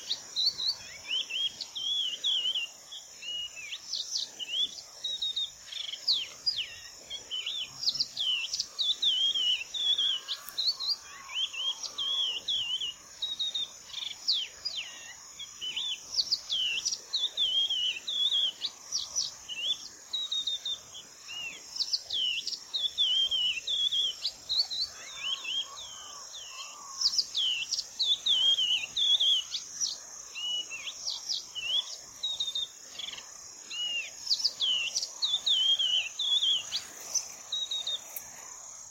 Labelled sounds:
Jerdon's Babbler (Chrysomma altirostre)
- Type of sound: song